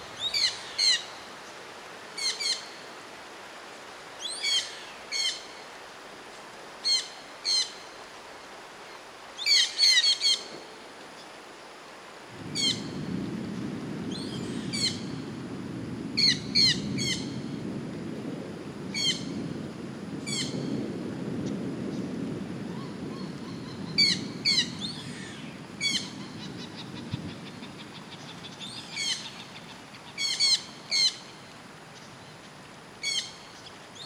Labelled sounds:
Jandaya Parakeet (Aratinga jandaya)
- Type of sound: call